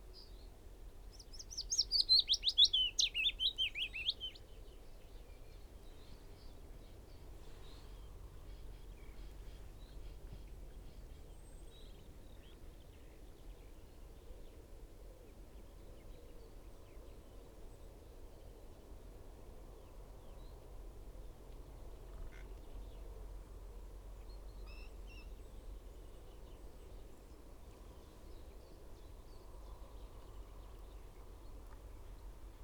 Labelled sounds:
Willow Warbler (Phylloscopus trochilus)